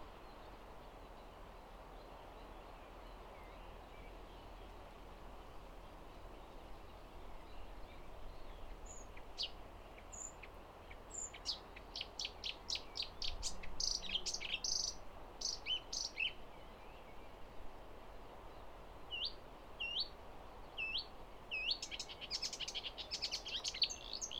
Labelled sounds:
Marsh Warbler (Acrocephalus palustris)